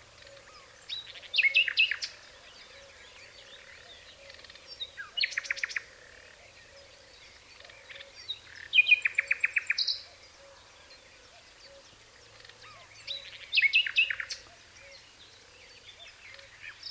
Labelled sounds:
Common Nightingale (Luscinia megarhynchos)
- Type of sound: song